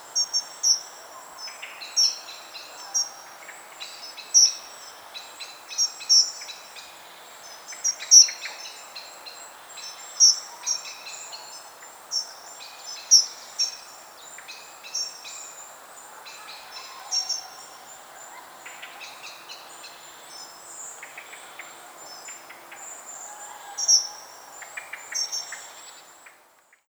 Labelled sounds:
Dunnock (Prunella modularis)
- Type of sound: alarm call